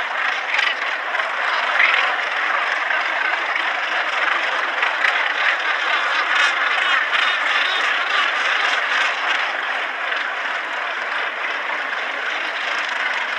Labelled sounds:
Northern Gannet (Morus bassanus)
- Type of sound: call